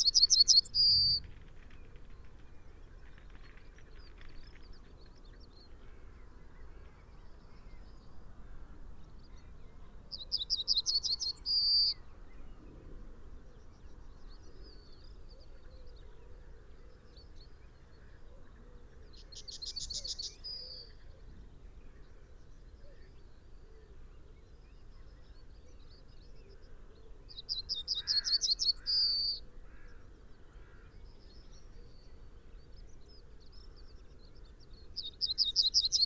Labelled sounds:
Yellowhammer (Emberiza citrinella)
- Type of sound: song